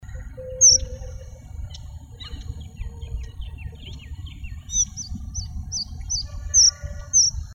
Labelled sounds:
Red Avadavat (Amandava amandava)
- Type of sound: call
- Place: Sangli, Sangli, Maharashtra, India
- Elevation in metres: 550
- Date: 2013-12-10 08:30
- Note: This is the communication call of female